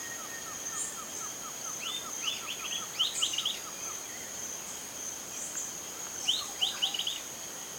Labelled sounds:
Sooty-headed Tyrannulet (Phyllomyias griseiceps)
- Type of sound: song
- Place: Vegachí, Antioquia, Colombia
- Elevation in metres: 900
- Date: 2016-03-09 08:00
- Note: A single probably male heard in forest edge of foothill forest. Recording distance was probably 8 meters